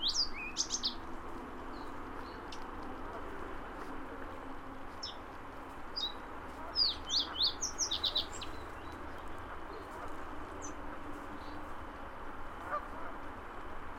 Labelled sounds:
Sooty Fox Sparrow (Passerella unalaschcensis)